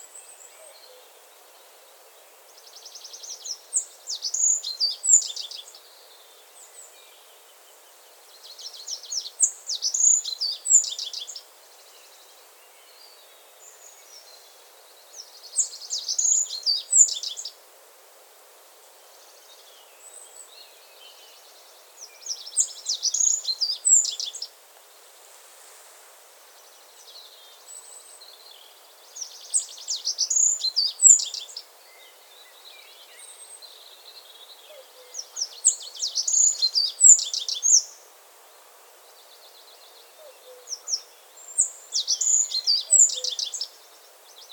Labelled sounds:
Rock Bunting (Emberiza cia)
- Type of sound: song